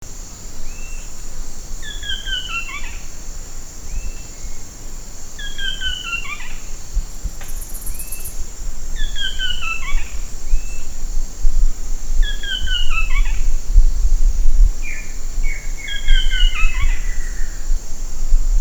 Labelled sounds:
Buff-throated Foliage-gleaner (Automolus ochrolaemus)
- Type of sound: song
- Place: Ramal Icuriã, Assis Brasil, Acre, Brazil
- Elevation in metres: 320
- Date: 2013-06-26 08:30